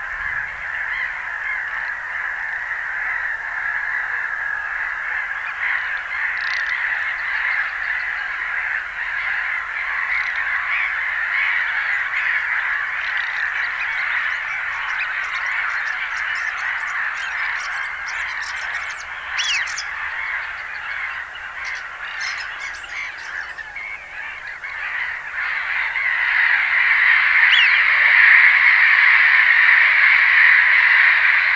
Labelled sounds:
Garganey (Spatula querquedula)